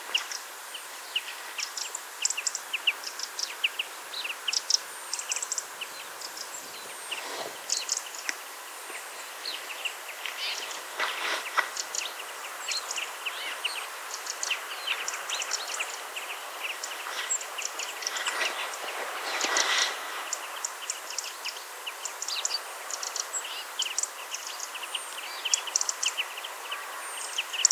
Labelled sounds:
Richard's Pipit (Anthus richardi)
- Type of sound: call, flight call
- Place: Ouessant, Finistère, Bretagne, France
- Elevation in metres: 10
- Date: 2017-10-31 13:00